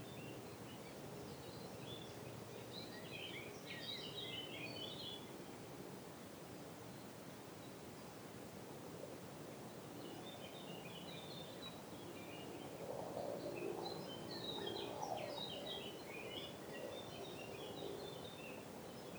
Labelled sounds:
Eurasian Blackcap (Sylvia atricapilla)
- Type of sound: song